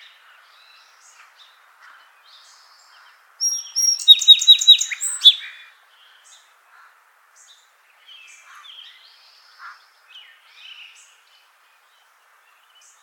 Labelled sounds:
Song Sparrow (Melospiza melodia)
- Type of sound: song